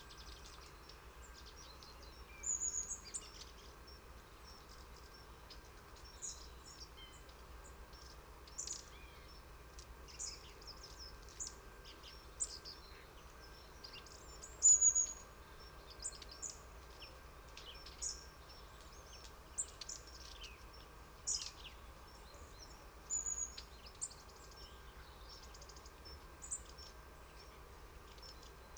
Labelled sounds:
Long-tailed Tit (Aegithalos caudatus)
- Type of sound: call